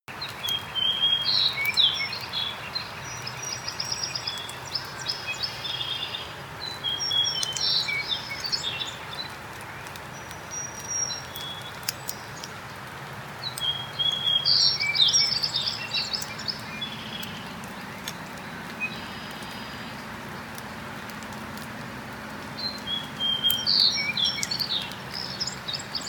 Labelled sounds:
Red Fox Sparrow (Passerella iliaca)
- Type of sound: song
- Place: Firestone Metropark, Summit County, Ohio, United States
- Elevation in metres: 320
- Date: 2018-03-29 08:30
- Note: It was not seen, but the Fox Sparrow song matches the closest, and I did see two Fox Sparrows farther down the trail